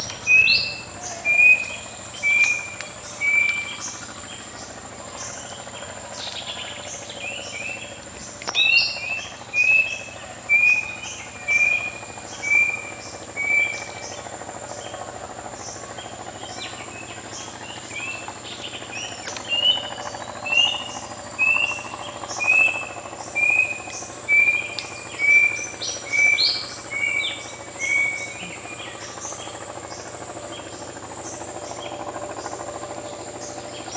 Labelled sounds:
Rusty-breasted Cuckoo (Cacomantis sepulcralis)
- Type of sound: song
- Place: Kuala Selangor, Selangor, Malaysia
- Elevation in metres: 10
- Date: 1984-04-23 10:15